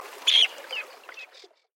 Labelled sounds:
Dunlin (Calidris alpina)
- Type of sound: flight call
- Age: juvenile
- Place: Chablais de Cudrefin, VD, Switzerland
- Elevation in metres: 420
- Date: 2017-08-06 19:00